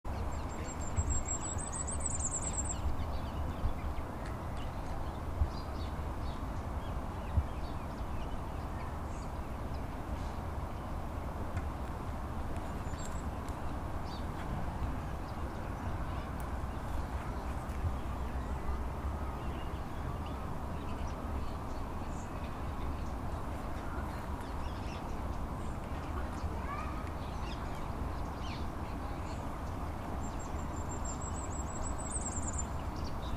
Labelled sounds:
Common Firecrest (Regulus ignicapilla)
- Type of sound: call, song
- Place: parque del alamillo, sevilla, andalucía, Spain
- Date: 2014-11-18